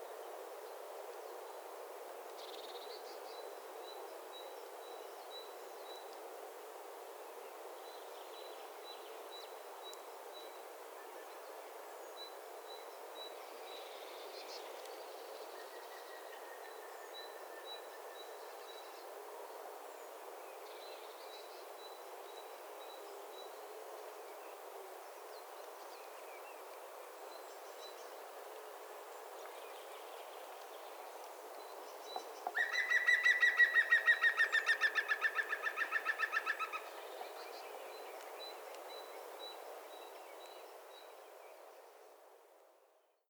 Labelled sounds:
European Green Woodpecker (Picus viridis)
- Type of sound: song